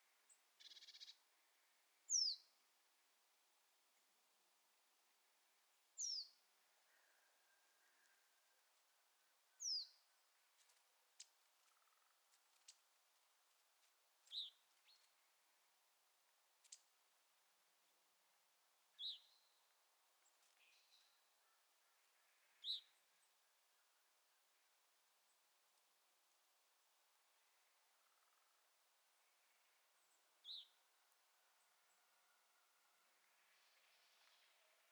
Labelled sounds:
Common Reed Bunting (Emberiza schoeniclus)
- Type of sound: call